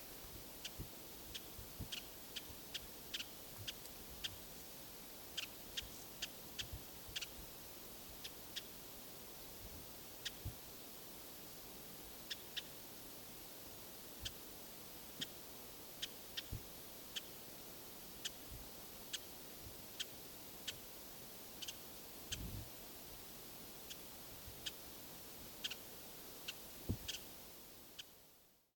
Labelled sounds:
Plain Leaf Warbler (Phylloscopus neglectus)
- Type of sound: call